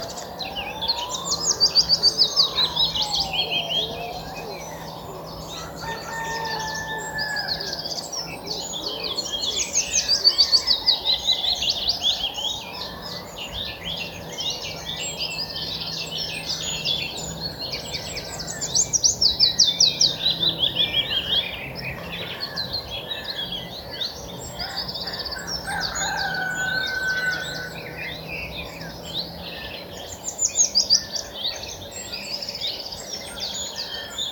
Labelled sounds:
Willow Warbler (Phylloscopus trochilus)
- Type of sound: song
- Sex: male
- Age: adult
- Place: Arrondissement Antwerpen (near Borsbeek), Antwerpen, Vlaams Gewest, Belgium
- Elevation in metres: 10
- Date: 2020-04-20